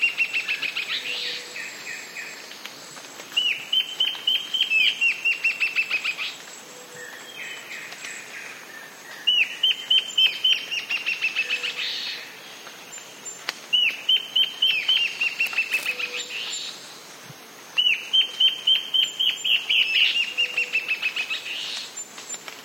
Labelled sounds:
Rondonia Warbling Antbird (Hypocnemis ochrogyna)
- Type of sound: song